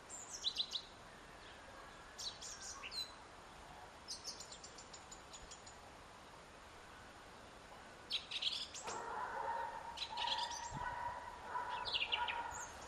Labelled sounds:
Song Thrush (Turdus philomelos)
- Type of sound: song